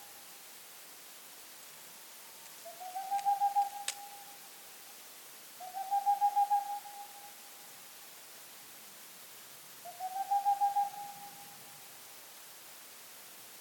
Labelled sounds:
Boreal Owl (Aegolius funereus)
- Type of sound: song